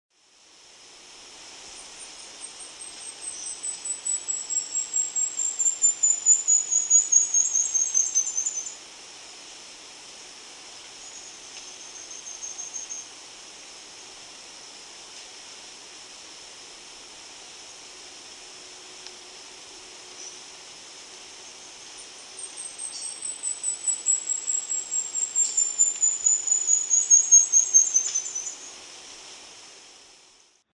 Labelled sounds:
Indigo Flowerpiercer (Diglossa indigotica)
- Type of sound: song
- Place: Esmeraldas: El Cristal Alto, Río Pachamama valley, Ecuador
- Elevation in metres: 1250